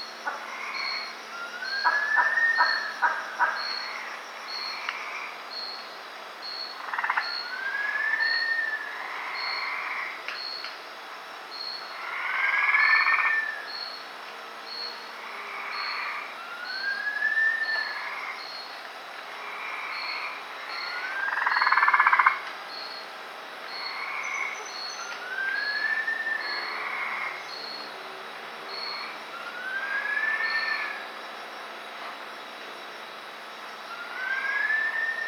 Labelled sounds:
Green-backed Kingfisher (Actenoides monachus)